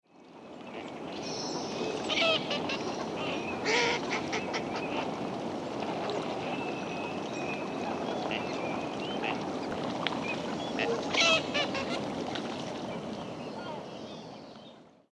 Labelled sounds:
Eurasian Teal (Anas crecca)
- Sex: female
- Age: adult
- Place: Miradoiro Lagoa de Vixán, Carreira, Ribeira, Galicia, Spain
- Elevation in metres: 0
- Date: 2023-01-04 15:00
- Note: Laughter; series of diminishing calls from the females